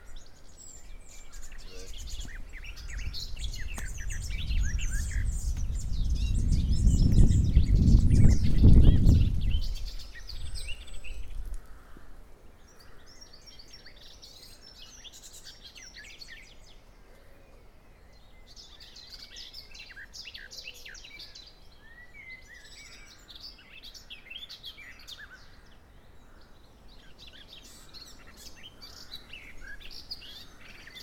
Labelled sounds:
Garden Warbler (Sylvia borin)
- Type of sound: song
- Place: Great Britain (near Over Haddon), Derbyshire, England, United Kingdom
- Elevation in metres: 240
- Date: 2021-05-09 07:30